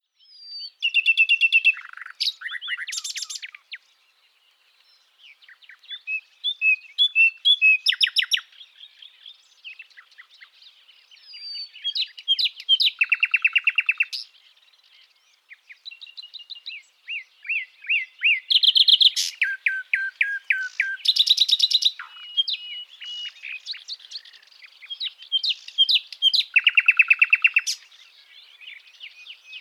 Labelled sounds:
Common Nightingale (Luscinia megarhynchos)
- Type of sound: song
- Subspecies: golzii
- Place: Kyzylkol lake, South Kazakhstan province, Kazakhstan
- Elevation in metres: 340
- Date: 2015-05-24 06:30